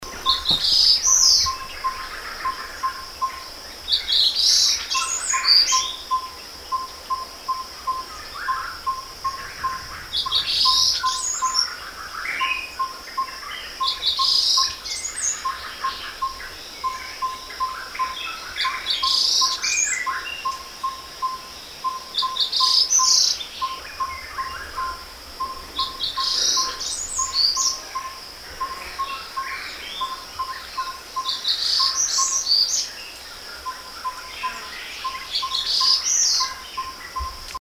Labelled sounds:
Mountain Robin-Chat (Cossypha isabellae)
- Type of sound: song
- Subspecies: isabellae
- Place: Mount Cameroon, Cameroon
- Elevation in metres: 1100
- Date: 2012-03-27